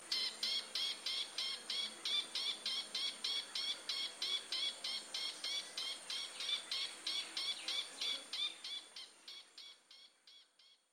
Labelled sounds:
Olive Sunbird (Cyanomitra olivacea)
- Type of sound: call
- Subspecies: cephaelis
- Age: adult
- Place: Lope NP, Ogooué-Ivindo, Gabon
- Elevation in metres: 170
- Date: 2022-10-30 09:30